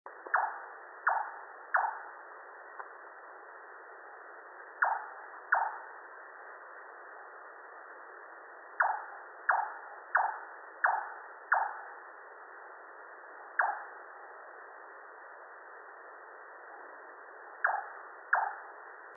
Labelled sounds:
Large-tailed Nightjar (Caprimulgus macrurus)
- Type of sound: song
- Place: Ban Krang, Kaengkrachan NP, Thailand
- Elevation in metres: 320
- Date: 2017-11-02 21:30